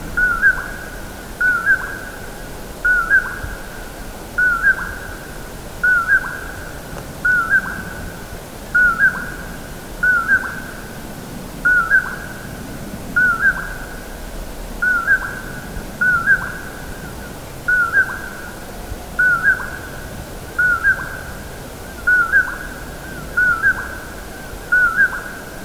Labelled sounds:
Common Poorwill (Phalaenoptilus nuttallii)
- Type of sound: call
- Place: Buckhorn Ski Club entrance, San Gabriel Mountains, Los Angeles County, California, United States
- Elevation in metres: 2000
- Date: 2018-05-12 20:15
- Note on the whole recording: "Poor-will-o" calls recorded on a north-facing slope in an area of open forest with Jeffrey pine, white fir, sugar pine, incense cedar, canyon live oak, and white alder. Equipment: Sony PCM-M10 recorder and a Sennheiser ME67 microphone (hand held). Edits to the file: trimmed and normalized to -3 dB